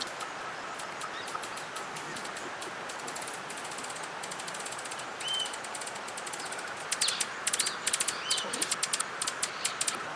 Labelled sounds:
Fork-tailed Woodnymph (Thalurania furcata)
- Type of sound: alarm call, flight call
- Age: adult
- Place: Monte Alegre, Comunidade Tinguizal Kalunga, Goiás, Brazil
- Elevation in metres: 460
- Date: 2023-03-25 7:16
- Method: in the hand